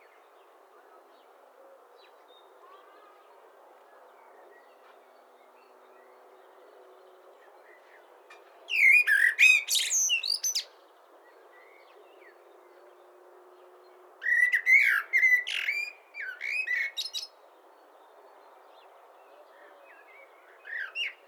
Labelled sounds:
Common Blackbird (Turdus merula)
- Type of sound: song